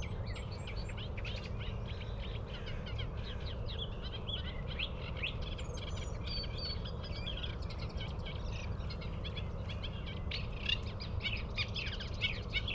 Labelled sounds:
Eurasian Reed Warbler (Acrocephalus scirpaceus)
- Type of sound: song